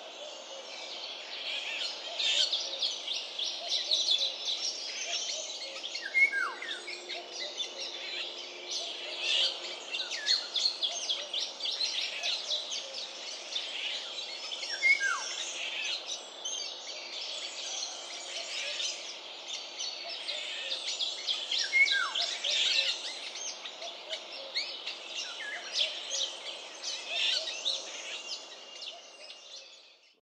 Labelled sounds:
Eurasian Golden Oriole (Oriolus oriolus)
- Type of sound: song